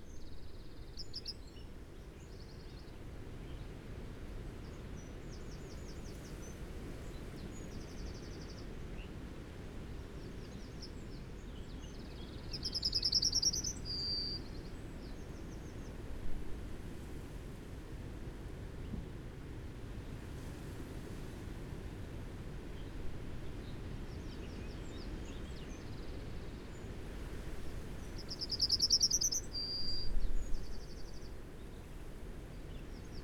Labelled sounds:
Yellowhammer (Emberiza citrinella)
- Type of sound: song